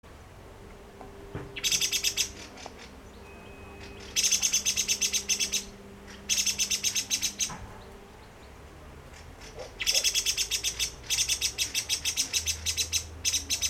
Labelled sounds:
Song Thrush (Turdus philomelos)
- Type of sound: alarm call
- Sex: female
- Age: adult
- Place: Viktoriya, gorod Cheboksary, Chuvashia, Russian Federation
- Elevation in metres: 120
- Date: 2020-06-20 16:30
- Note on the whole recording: The thrush emits such a scream at the hawk who eats his chick